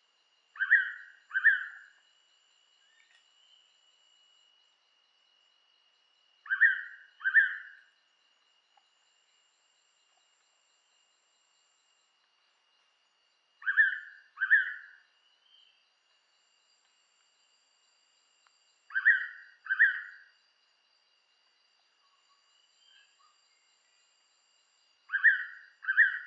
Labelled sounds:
Blue-winged Pitta (Pitta moluccensis)
- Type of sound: song